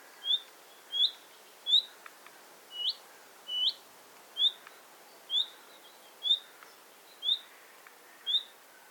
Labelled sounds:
Common Nightingale (Luscinia megarhynchos)
- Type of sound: alarm call, call
- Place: Bernissart, Hainaut, Wallonie, Belgium
- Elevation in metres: 20
- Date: 2020-05-02 19:00
- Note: Windy conditions. HP Filter 750Hz, -6dB. ME66 + MixPre 3